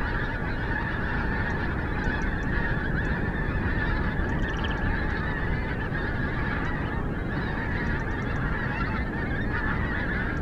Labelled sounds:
Pink-footed Goose (Anser brachyrhynchus)